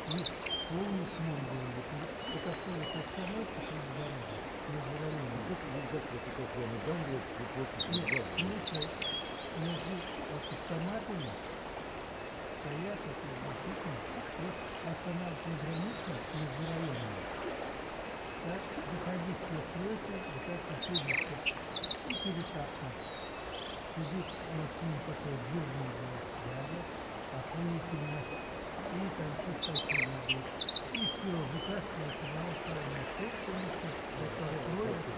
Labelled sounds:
Black-faced Bunting (Emberiza spodocephala)
- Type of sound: song